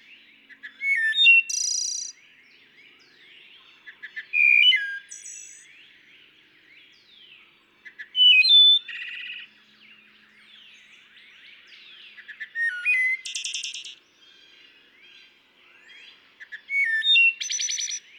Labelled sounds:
Wood Thrush (Hylocichla mustelina)
- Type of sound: dawn song